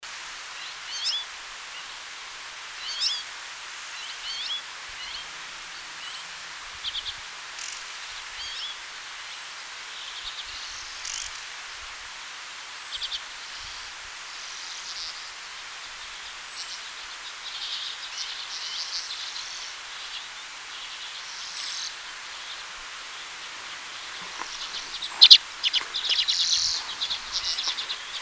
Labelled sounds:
Lesser Redpoll (Acanthis cabaret)
- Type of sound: alarm call, flight call
- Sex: female, male
- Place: Karkonosze National Park (near Szklarska Poreba), jeleniogórski, Dolnoslaskie, Poland
- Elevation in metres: 1200
- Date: 2013-05-04 9:30
- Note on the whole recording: Different types of flight voices of the 3 birds in communal chase mating flights above semicolony